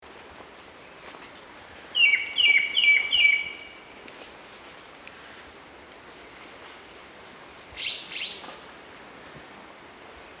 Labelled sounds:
Lawrence's Thrush (Turdus lawrencii)
- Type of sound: song
- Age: adult
- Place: Rio Javarí, AM. Reserva Natural Palmarí, Brazil
- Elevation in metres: 80
- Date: 2020-09-22 07:00